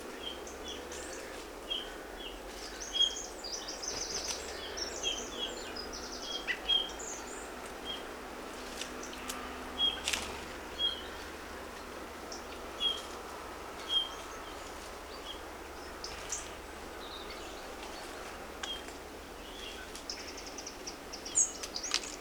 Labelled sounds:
Eurasian Bullfinch (Pyrrhula pyrrhula)
- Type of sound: call
- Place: Armorique Natural Regional Park (near Ouessant), Finistère, Bretagne, France
- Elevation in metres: 30
- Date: 2021-11-11 08:00